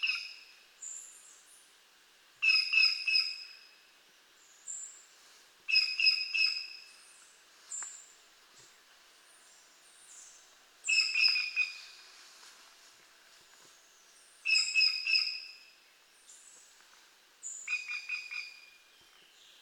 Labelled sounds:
Green Jay (Cyanocorax luxuosus)
- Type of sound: song